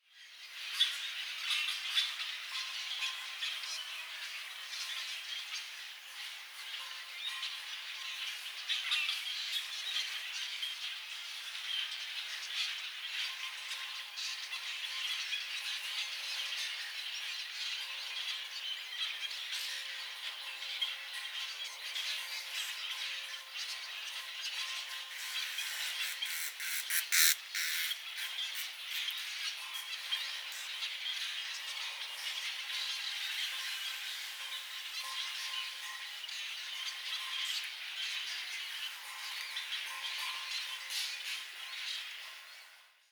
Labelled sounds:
Black Drongo (Dicrurus macrocercus)
- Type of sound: call
- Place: Nong Thaleuth, Tha Ngon, Vientiane Prefecture, Laos
- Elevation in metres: 170
- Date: 2023-04-09 08:30
- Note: Noisy flock of migrants (40+ ind.) dispersed in a teak plantation